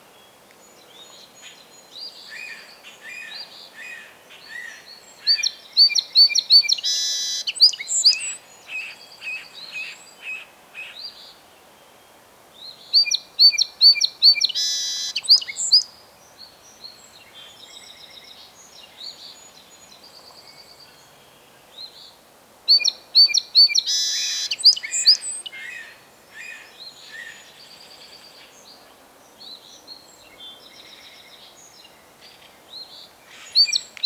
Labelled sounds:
Song Sparrow (Melospiza melodia)
- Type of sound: song